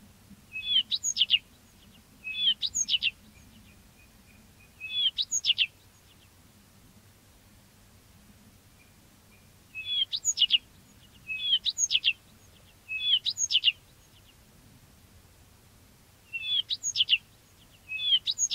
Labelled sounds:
Blyth's Reed Warbler (Acrocephalus dumetorum)